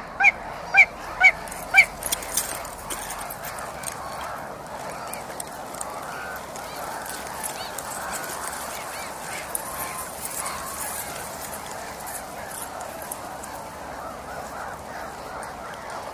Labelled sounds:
Little Crake (Zapornia parva)
- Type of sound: song